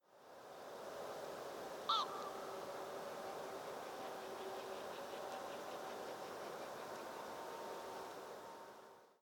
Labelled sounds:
Eurasian Bittern (Botaurus stellaris)
- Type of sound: nocturnal flight call
- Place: Tarnos, Landes, Nouvelle-Aquitaine, France
- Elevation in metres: 40
- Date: 2022-02-28 03:30